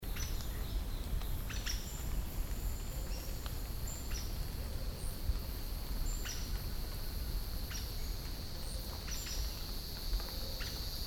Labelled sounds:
Saffron Toucanet (Pteroglossus bailloni)
- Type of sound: song
- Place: Parque Nacional Itatiaia (Hotel Simon), Rio de Janeiro, Brazil
- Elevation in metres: 1080
- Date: 2004-02-23